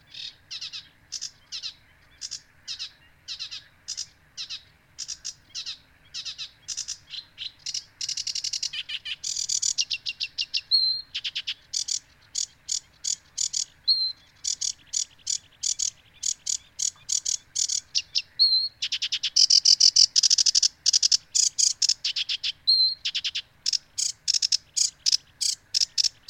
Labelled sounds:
Sedge Warbler (Acrocephalus schoenobaenus)
- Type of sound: song